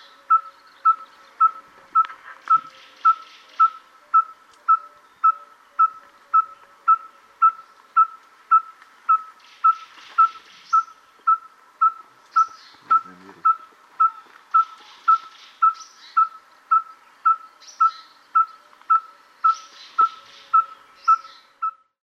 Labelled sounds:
Red-fronted Tinkerbird (Pogoniulus pusillus)
- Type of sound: song